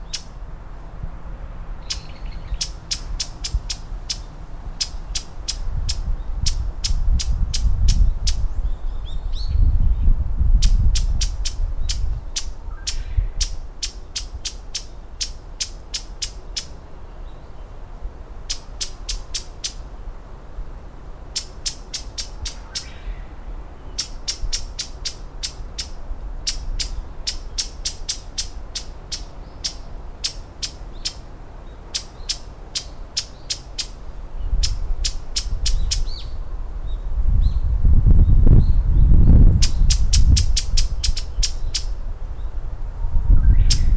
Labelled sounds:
Pale Thrush (Turdus pallidus)
- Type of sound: alarm call
- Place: Gunsan, Jeollabuk-do, South Korea
- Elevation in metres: 10
- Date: 2020-05-07 17:30
- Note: the same individual as XC569672. Responded to playback of own song